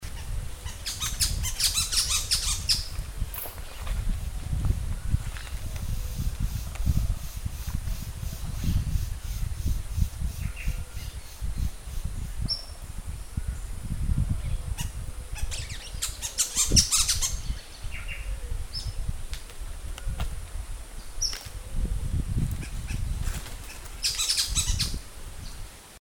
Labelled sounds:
Streaked Flycatcher (Myiodynastes maculatus)
- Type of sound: call
- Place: Bosque Ripario Rio Bodoquero - Vd San Jorge; Morelia, Caquetá, Colombia
- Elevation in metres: 240
- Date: 2021-11-21 10:00